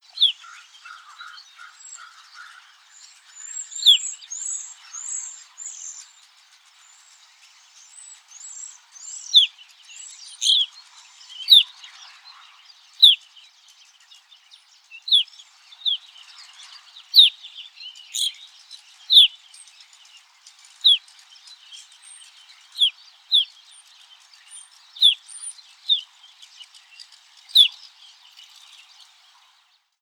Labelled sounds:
Evening Grosbeak (Hesperiphona vespertina)
- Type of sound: call
- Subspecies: brooksi
- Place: Logan, Cache County, Utah, United States
- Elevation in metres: 1400
- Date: 2011-05-12 09:06
- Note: Type 1 flight calls (Sewall et al. 2004) and a couple trill calls